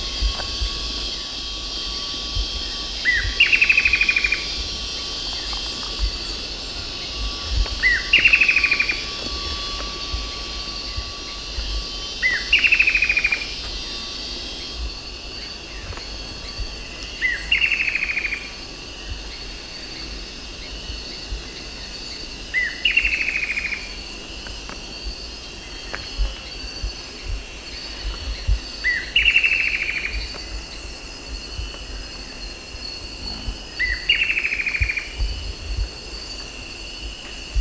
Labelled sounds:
Blackish Antbird (Cercomacroides nigrescens)
- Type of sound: song
- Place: Noel Kempff Mercado National Park, Los Fierros, Bolivia
- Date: 2002-10-28 05:18